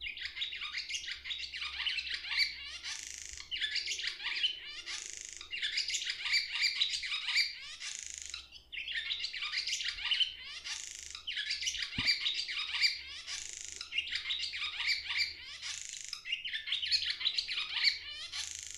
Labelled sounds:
Barn Swallow (Hirundo rustica)